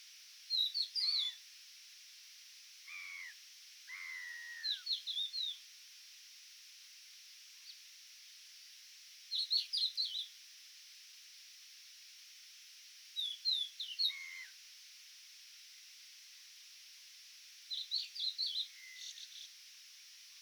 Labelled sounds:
Crested Lark (Galerida cristata)
- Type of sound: call